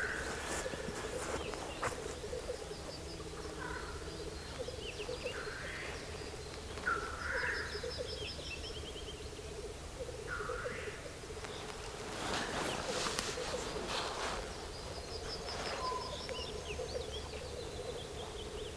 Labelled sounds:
Black Grouse (Lyrurus tetrix)
- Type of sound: song